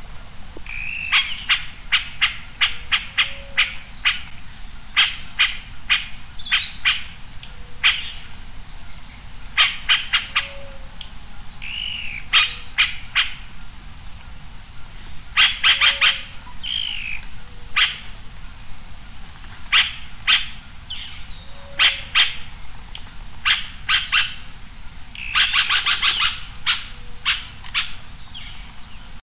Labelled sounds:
Yellow-rumped Cacique (Cacicus cela)
- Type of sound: call